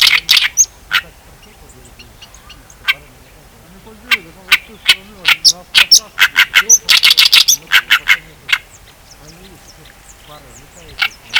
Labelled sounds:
Oriental Reed Warbler (Acrocephalus orientalis)
- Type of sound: song